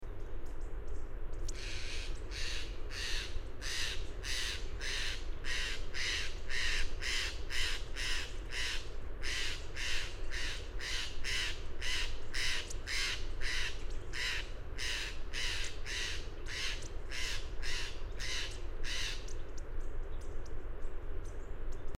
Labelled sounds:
Steller's Jay (Cyanocitta stelleri)
- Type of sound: call
- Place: Hidden Falls Reg Park, Placer County, California, United States
- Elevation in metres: 300
- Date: 2014-12-18 09:34